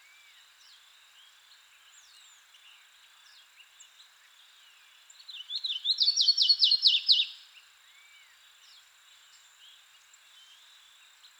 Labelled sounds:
Painted Whitestart (Myioborus pictus)
- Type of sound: song